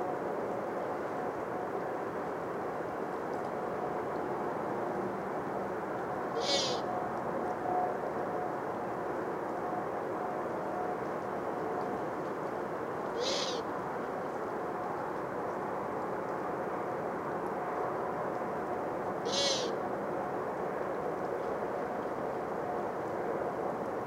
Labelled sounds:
Long-eared Owl (Asio otus)